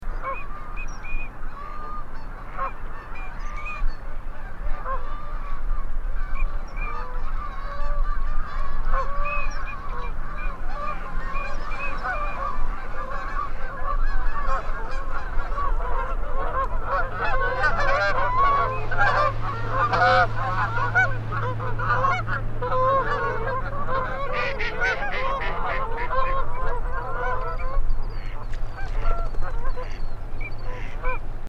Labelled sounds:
Canada Goose (Branta canadensis)
- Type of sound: call
- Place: Panama Flats, Victoria, Vancouver Island, BC, Canada
- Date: 2013-02-17 18:14